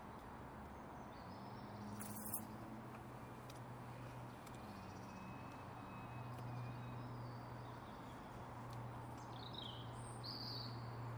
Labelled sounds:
Peregrine Falcon (Falco peregrinus)
- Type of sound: call
- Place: Great Britain (near London), Greater London, England, United Kingdom
- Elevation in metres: 30
- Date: 2019-04-18 07:30